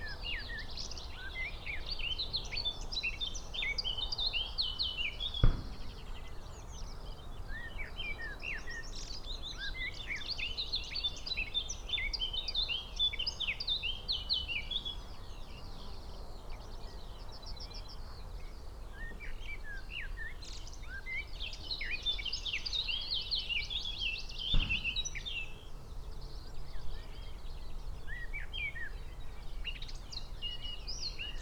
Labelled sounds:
Eurasian Blackcap (Sylvia atricapilla)
- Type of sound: song